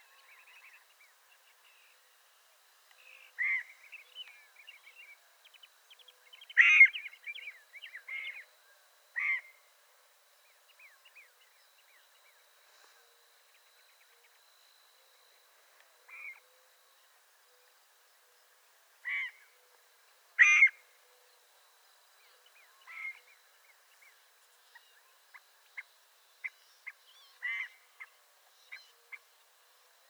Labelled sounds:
Scaled Quail (Callipepla squamata)